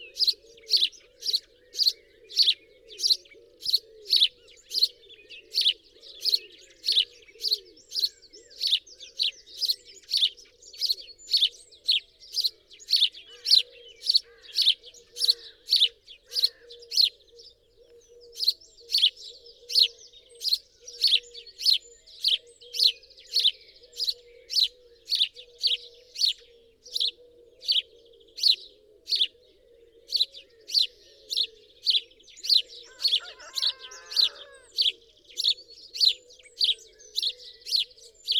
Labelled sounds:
House Sparrow (Passer domesticus)
- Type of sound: song